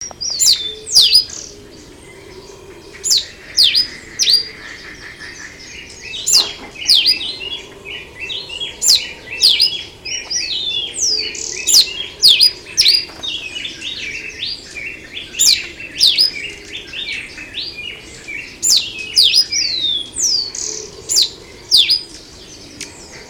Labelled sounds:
Santa Marta Brushfinch (Atlapetes melanocephalus)
- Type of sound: song
- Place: San Lorenzo road, Santa Marta mountains, Magdalena, Colombia
- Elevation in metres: 2200
- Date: 2016-04-04 07:00